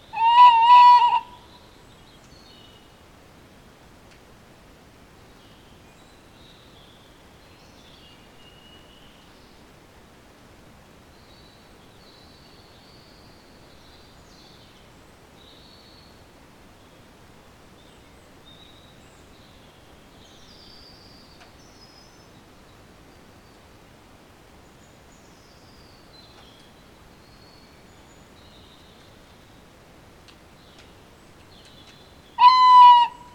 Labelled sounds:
Tawny Owl (Strix aluco)
- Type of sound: song